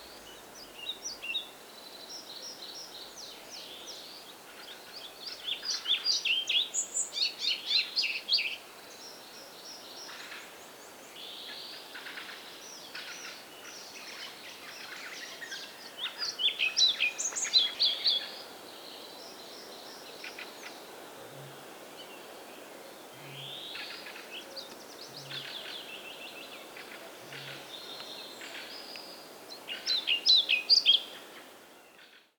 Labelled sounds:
European Pied Flycatcher (Ficedula hypoleuca)
- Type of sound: song